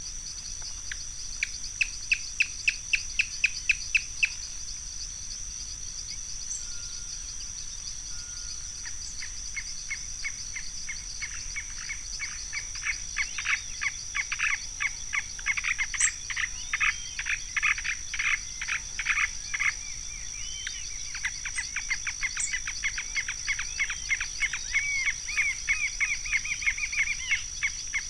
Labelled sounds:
Southern White-fringed Antwren (Formicivora grisea)